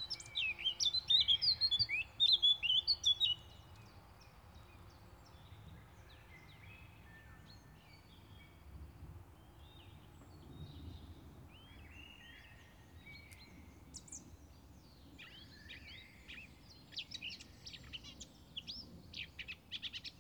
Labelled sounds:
Eurasian Blackcap (Sylvia atricapilla)